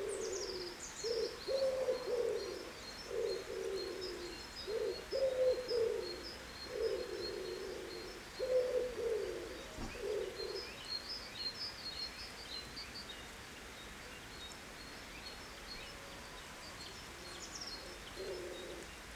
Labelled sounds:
Common Wood Pigeon (Columba palumbus)
- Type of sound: song